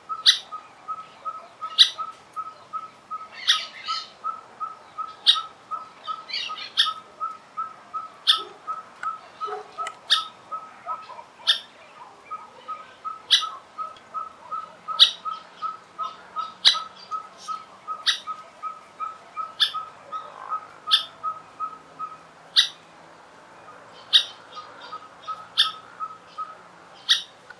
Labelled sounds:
Little Woodpecker (Veniliornis passerinus)
- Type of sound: call